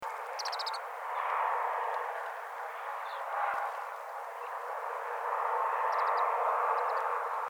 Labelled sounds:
Rufous-fronted Prinia (Prinia buchanani)
- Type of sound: call
- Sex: male
- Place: Jethwai, Jaisalmer, Rajasthan, India
- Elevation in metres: 220
- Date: 2013-01-21 16:35